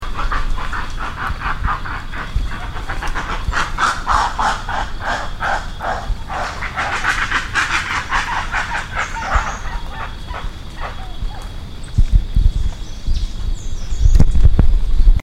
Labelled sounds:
Dusky-legged Guan (Penelope obscura)
- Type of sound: call
- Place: São José dos Campos, São Paulo, Brazil
- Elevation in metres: 550
- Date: 2009-04-09 07:00